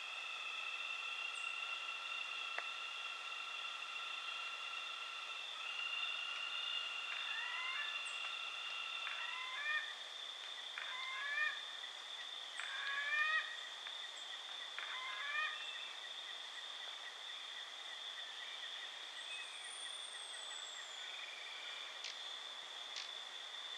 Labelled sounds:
Black-billed Mountain Toucan (Andigena nigrirostris)
- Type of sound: call